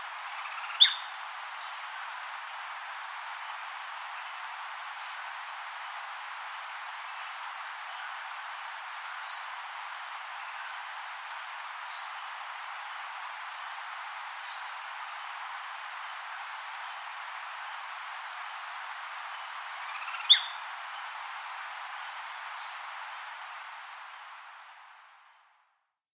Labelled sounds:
Greyish Mourner (Rhytipterna simplex)
- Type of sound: song